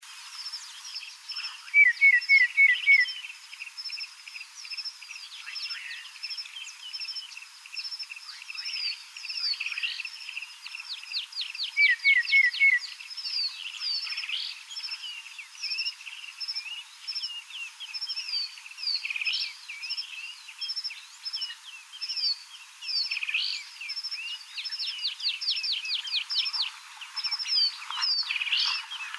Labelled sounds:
Spotted Palm Thrush (Cichladusa guttata)
- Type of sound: song
- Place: Ikoma, Mara, Tanzania
- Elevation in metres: 1400
- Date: 2011-11-16 07:04
- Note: Habitat: savannah and rocky hills